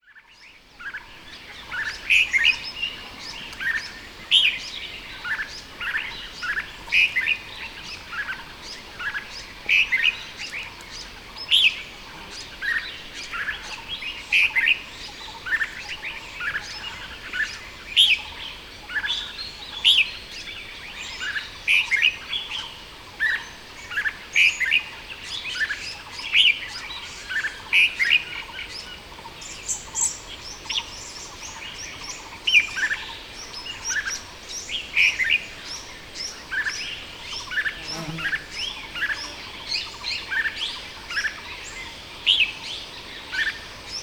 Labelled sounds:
Red-whiskered Bulbul (Pycnonotus jocosus)
- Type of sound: song
- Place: Thikhong Substation, Thung Yai Naresuan Wildlife Sanctuary, Thailand
- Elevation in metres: 800
- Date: 2017-04-16 16:30